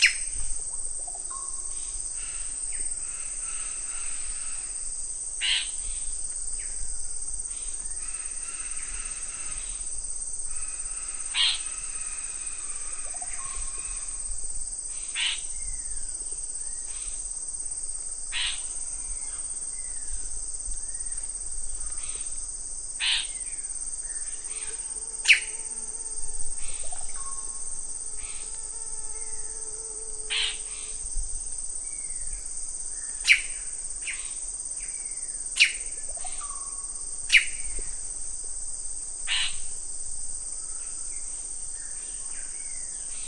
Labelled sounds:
White-lined Antbird (Myrmoborus lophotes)
- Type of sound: call